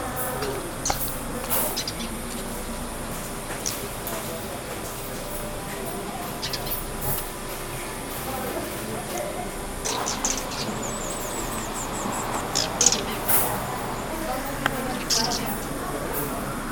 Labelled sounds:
Bornean Swiftlet (Collocalia dodgei)
- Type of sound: call
- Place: Gunung Alab Sabah, Malaysia
- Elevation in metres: 2000
- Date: 2018-05-08 10:00